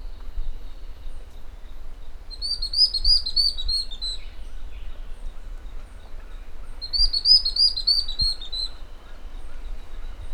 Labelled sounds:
White-bibbed Antbird (Myrmoderus loricatus)
- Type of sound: song